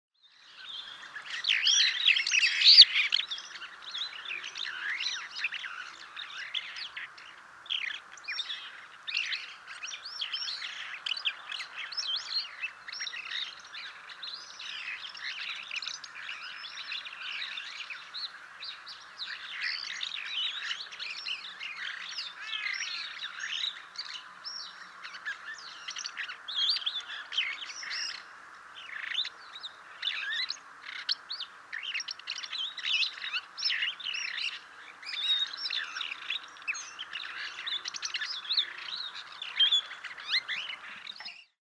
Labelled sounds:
Superb Starling (Lamprotornis superbus)
- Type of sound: song
- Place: Awash National Park, Ethiopia
- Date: 2015-12-06 7:30